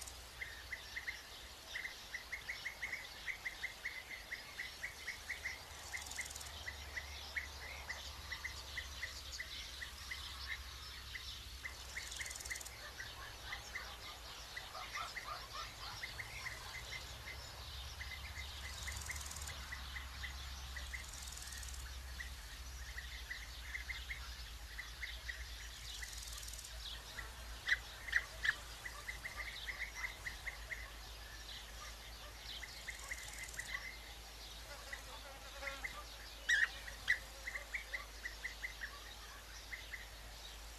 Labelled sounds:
European Bee-eater (Merops apiaster)